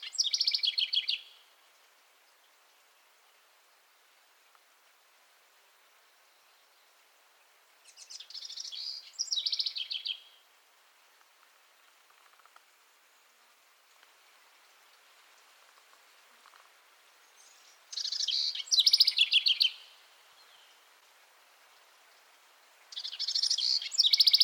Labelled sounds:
House Wren (Troglodytes aedon)
- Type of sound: song